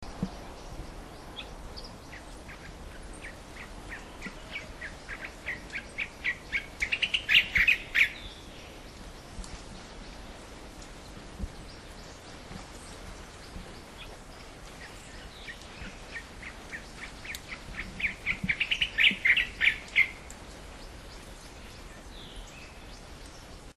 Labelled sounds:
Yellow-whiskered Greenbul (Eurillas latirostris)
- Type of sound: song
- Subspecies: latirostris
- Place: Loresho, Nairobi, Kenya
- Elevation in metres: 1740
- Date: 2011-02-05 10:00